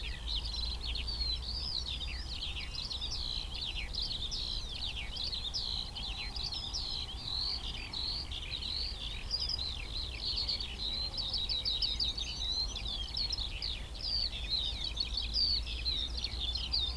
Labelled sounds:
Eurasian Skylark (Alauda arvensis)
- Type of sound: song